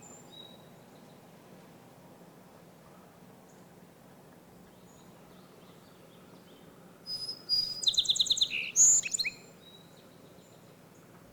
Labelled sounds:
Song Sparrow (Melospiza melodia)
- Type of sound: song